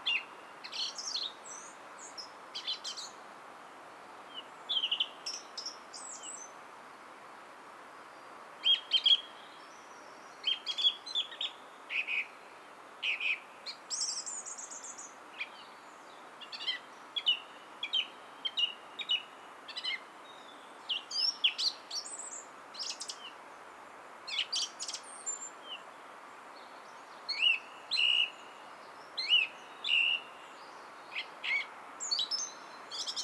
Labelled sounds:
Song Thrush (Turdus philomelos)
- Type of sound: song